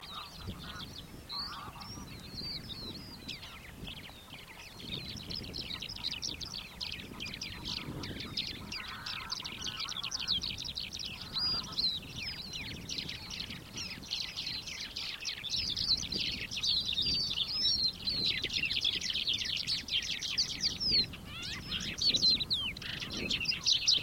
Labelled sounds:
Asian Short-toed Lark (Alaudala cheleensis)
- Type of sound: song
- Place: Bayankhongor, Mongolia
- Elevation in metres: 1200
- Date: 2017-05-25 09:00